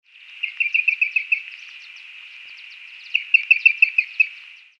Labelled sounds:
Pearly-vented Tody-Tyrant (Hemitriccus margaritaceiventer)
- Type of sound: song
- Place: Serranias de Guasayan, Santiago del Estero, Argentina